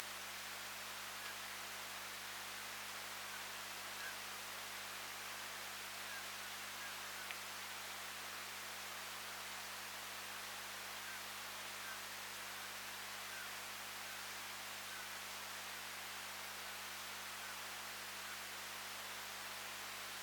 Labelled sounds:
Common Scoter (Melanitta nigra)
- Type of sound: nocturnal flight call
- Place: Belton Woods, Grantham, United Kingdom
- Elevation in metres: 130
- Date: 2021-04-04 22:30
- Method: field recording, in the hand